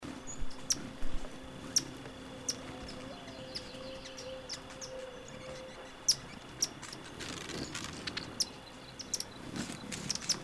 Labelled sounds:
Rivoli's Hummingbird (Eugenes fulgens)
- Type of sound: call
- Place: Portal, Arizona, United States
- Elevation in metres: 1400
- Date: 2010-06-13 19:30
- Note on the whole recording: background a little messy, but a very good set of interactions throughout the recording (at a feeder); a number of raspy, growling interactions, often followed by a little higher pitched type of interaction call; many regular calls; second recording of these (presumed) individuals on this date